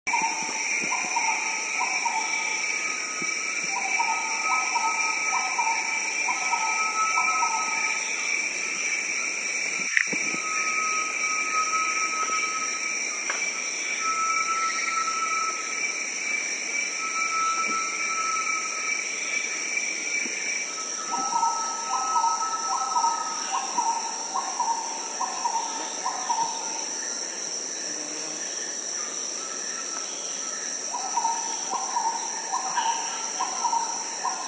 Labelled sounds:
Great Tinamou (Tinamus major)
- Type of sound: Song
- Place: Sajta, Cochabamba, Bolivia
- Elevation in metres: 250
- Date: 1996-07-10 18:28
- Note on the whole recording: Odontophorus sp. in background